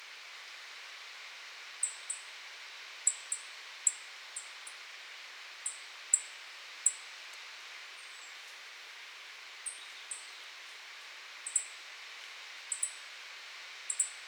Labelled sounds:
Black-faced Bunting (Emberiza spodocephala)
- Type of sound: call
- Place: Road to Teplie Ozera, Irkutsk Oblast, Russian Federation
- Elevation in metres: 480
- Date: 2019-06-21 05:00